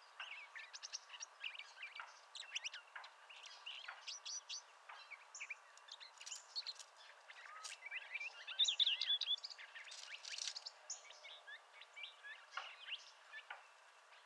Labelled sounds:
Curve-billed Thrasher (Toxostoma curvirostre)
- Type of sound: song